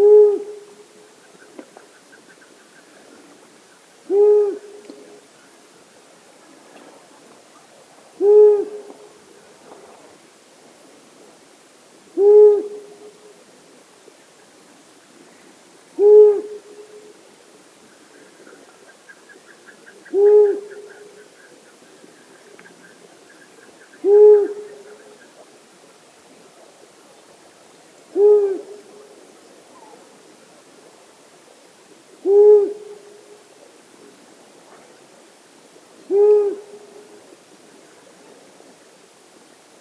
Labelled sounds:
Long-eared Owl (Asio otus)
- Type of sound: song